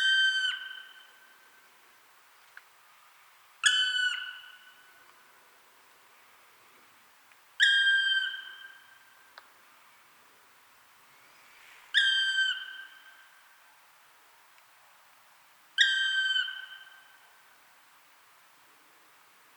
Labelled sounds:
Black Woodpecker (Dryocopus martius)